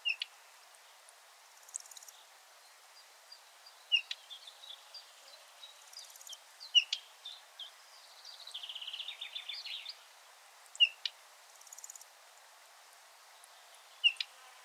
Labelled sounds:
Whinchat (Saxicola rubetra)
- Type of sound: alarm call